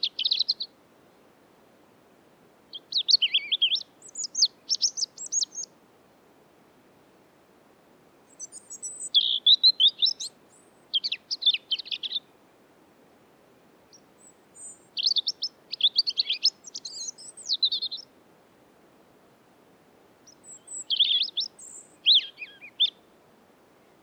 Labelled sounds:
European Robin (Erithacus rubecula)
- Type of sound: song